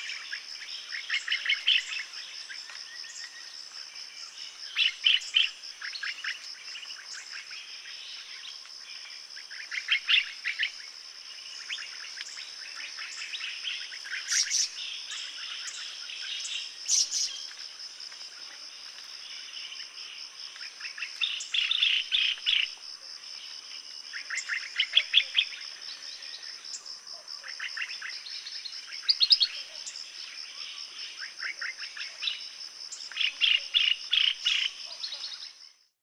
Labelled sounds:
Asian Red-eyed Bulbul (Pycnonotus brunneus)
- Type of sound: call